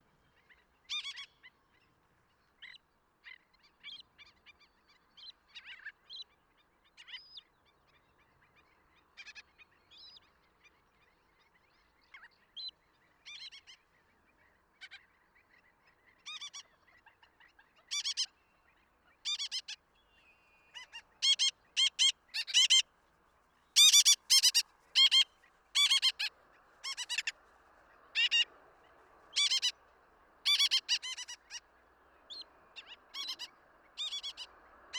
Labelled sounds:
Gull-billed Tern (Gelochelidon nilotica)
- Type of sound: flight call
- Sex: female, male
- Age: juvenile
- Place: Texcoco Municipality, Estado de México, Mexico
- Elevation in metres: 2200
- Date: 2019-06-03 14:00
- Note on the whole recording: wildtronics mono amplified Tascam DR05 5 birds, three chicks two adults, pursaching in flight